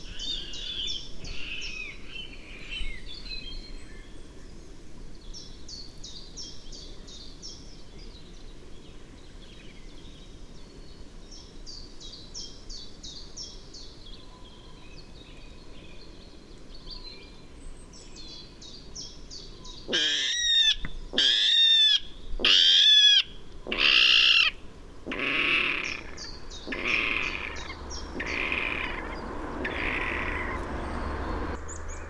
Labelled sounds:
Water Rail (Rallus aquaticus)
- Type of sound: call
- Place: Kvallåkragölen, Karlshamn Municipality, Blekinge län, Sweden
- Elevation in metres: 30
- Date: 2016-04-14 19:30